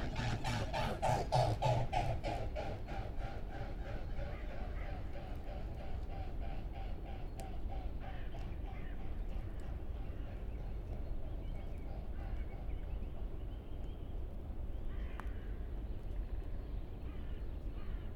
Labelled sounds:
Mute Swan (Cygnus olor)
- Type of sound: Wingbeats